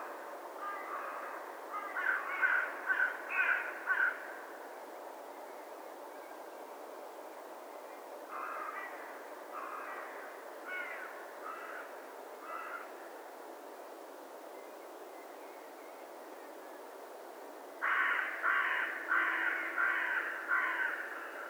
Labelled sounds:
Carrion Crow (Corvus corone)
- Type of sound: call